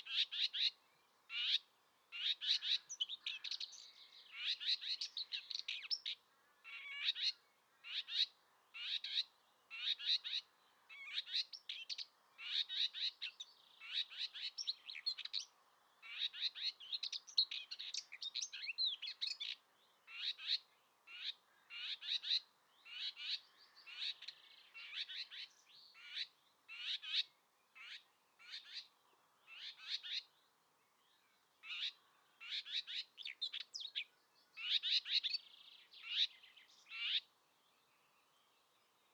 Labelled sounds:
Common Whitethroat (Curruca communis)
- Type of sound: alarm call